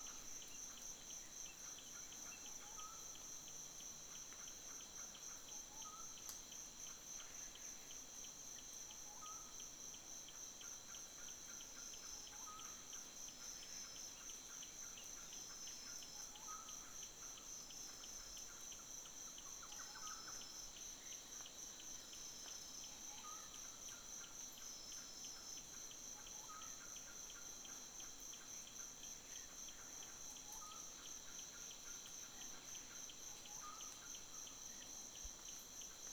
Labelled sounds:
White-spotted Wattle-eye (Platysteira tonsa)
- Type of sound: song
- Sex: male
- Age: adult
- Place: Nki National Park near Ikwa bai, Cameroon
- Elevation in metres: 600
- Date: 2024-03-21 09:00
- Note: No modification. Primary forest. Bird is in mid-story, singing from a single exposed branch for the duration of the recording. I only noticed it since I was looking through an opening in the green around me. Only when I saw the bird I noticed the sound, which I could see it was making. Just a repeated fast tick tick tick